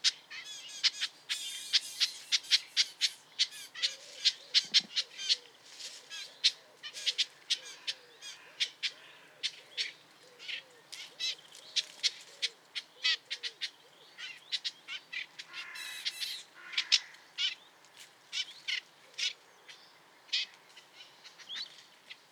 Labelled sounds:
Eurasian Reed Warbler (Acrocephalus scirpaceus)